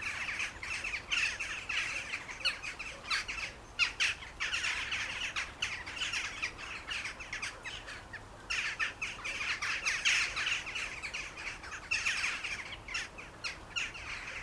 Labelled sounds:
Western Jackdaw (Coloeus monedula)
- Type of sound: call